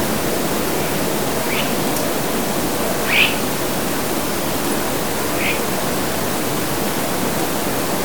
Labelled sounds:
Common Starling (Sturnus vulgaris)
- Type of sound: call
- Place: Amersfoort, Amersfoort, Utrecht, Netherlands
- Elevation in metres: 10
- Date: 2017-12-20 02:45